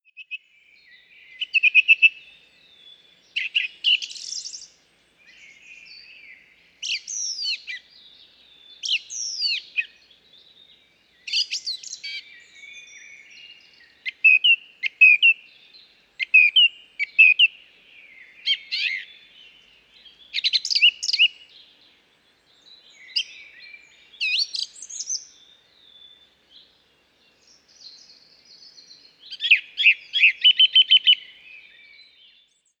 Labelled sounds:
Song Thrush (Turdus philomelos)
- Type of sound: song
- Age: adult
- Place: Lövberget, Falun, Falun Municipality, Dalarnas län, Sweden
- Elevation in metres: 160
- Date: 2020-04-20 08:00